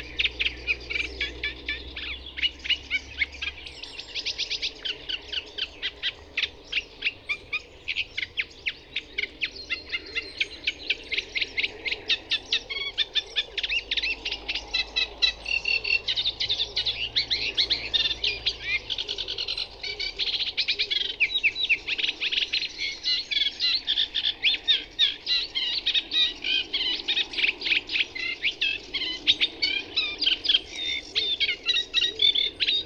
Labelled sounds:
Eurasian Reed Warbler (Acrocephalus scirpaceus)
- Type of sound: song